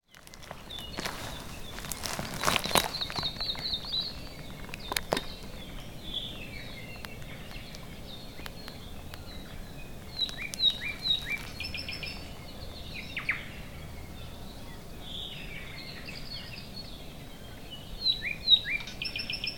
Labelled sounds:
Hawaii Akepa (Loxops coccineus)
- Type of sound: song
- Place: plr4308e, Kipuka Ahiu, Powerline Road, Hawaii County, Hawaii, United States
- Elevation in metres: 1700
- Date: 2024-01-29 16:14